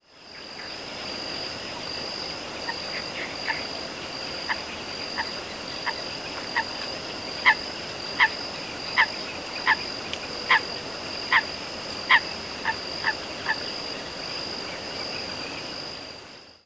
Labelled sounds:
Eurasian Coot (Fulica atra)
- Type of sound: call, nocturnal call
- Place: Marjal dels Moros (Sagunt), Valencia, Comunidad Valenciana, Spain
- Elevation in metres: 0
- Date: 2020-06-18 04:08